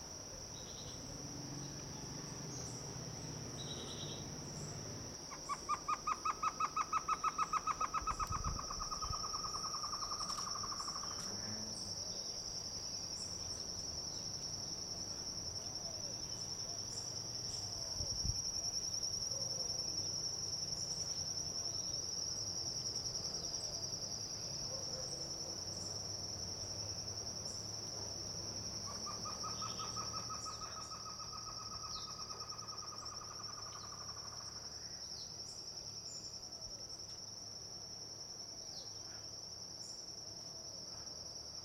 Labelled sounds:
Great Antshrike (Taraba major)
- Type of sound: song